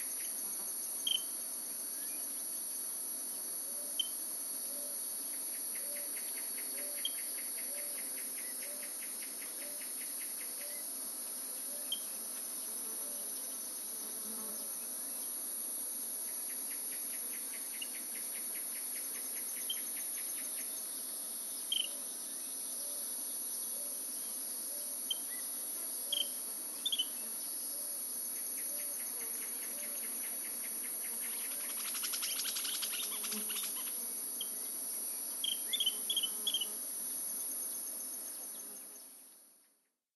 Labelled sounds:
Hangnest Tody-Tyrant (Hemitriccus nidipendulus)
- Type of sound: call
- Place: Carmo road, Rio de Janeiro, Brazil
- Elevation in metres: 320
- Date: 2015-09-30 08:00